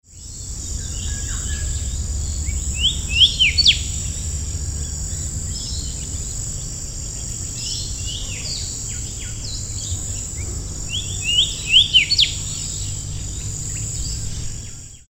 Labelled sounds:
Black-headed Whistler (Pachycephala monacha)
- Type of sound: song
- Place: Nogoli, Southern Highlands Province, Papua New Guinea
- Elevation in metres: 1250
- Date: 2005-04-22